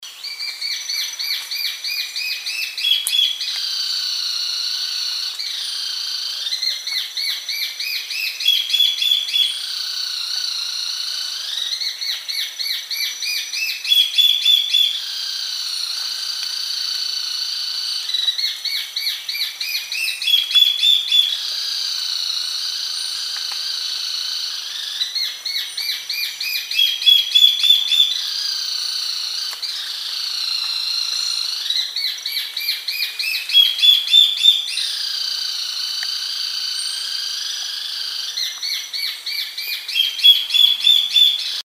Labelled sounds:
Rufous-breasted Leaftosser (Sclerurus scansor)
- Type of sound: song
- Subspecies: cearensis
- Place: Serra de Baturite, Ceará, Brazil
- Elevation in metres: 800
- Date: 2011-07-20
- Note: very agitated after playback